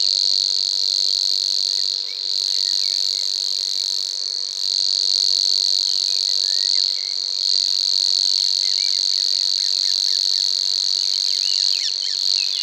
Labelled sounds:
Savi's Warbler (Locustella luscinioides)